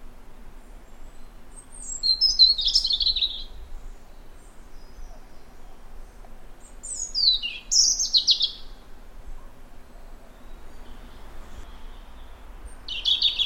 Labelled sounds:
European Robin (Erithacus rubecula)
- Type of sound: song